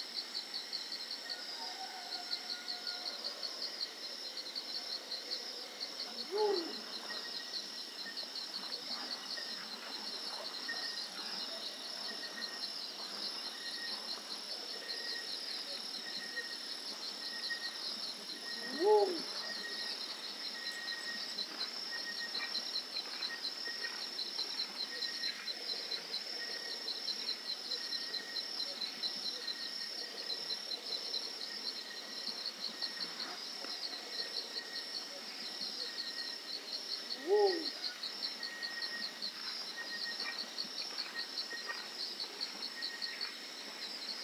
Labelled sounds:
African Wood Owl (Strix woodfordii)
- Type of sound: call